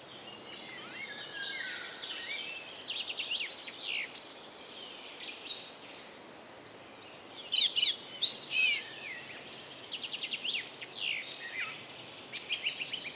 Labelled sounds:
Collared Flycatcher (Ficedula albicollis)
- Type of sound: song